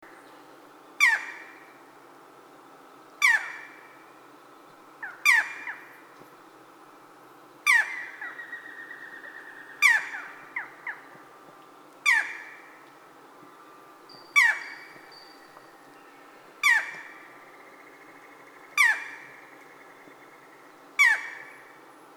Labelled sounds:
Barred Forest Falcon (Micrastur ruficollis)
- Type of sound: song
- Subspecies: concentricus
- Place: Purus River, Boca do Acre, State of Amazonas, Brazil
- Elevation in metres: 150
- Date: 2017-07-19 04:30
- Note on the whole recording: FCF02239 - Fonoteca Casa da Floresta